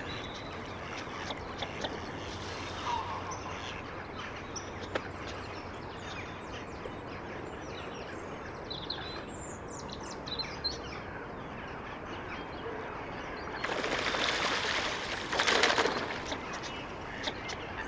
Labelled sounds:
Northern Shoveler (Spatula clypeata)
- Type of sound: call